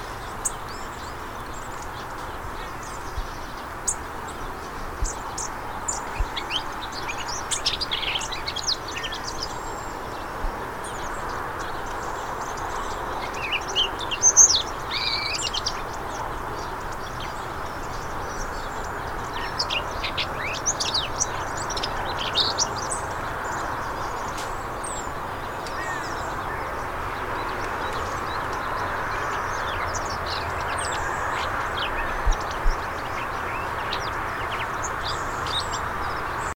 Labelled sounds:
Song Sparrow (Melospiza melodia)
- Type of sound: song